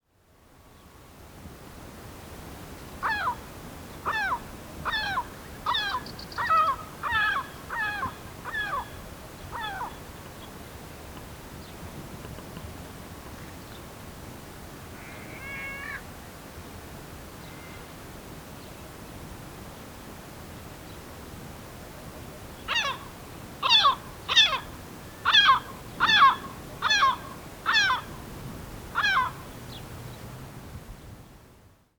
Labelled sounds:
Yellow-legged Gull (Larus michahellis)
- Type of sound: alarm call, flight call
- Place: Salinas da Ribeira do Almargem, Tavira, Faro, Portugal
- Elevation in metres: 0
- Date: 2021-01-03 11:39